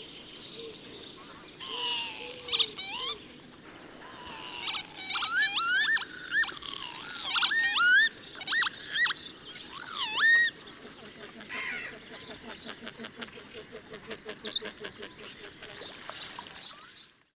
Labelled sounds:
Northern Lapwing (Vanellus vanellus)
- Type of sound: song